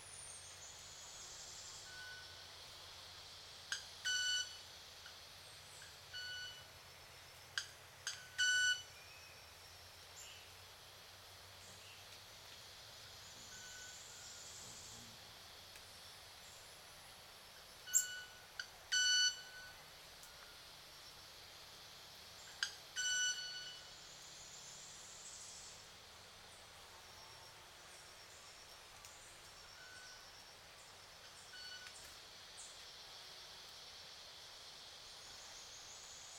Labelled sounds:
Club-winged Manakin (Machaeropterus deliciosus)
- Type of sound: song